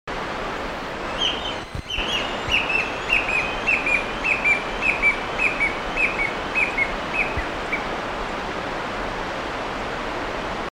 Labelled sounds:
Strong-billed Woodcreeper (Xiphocolaptes promeropirhynchus)
- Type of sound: song
- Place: Llushpe, Leimebamba, Amazonas, Peru
- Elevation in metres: 2200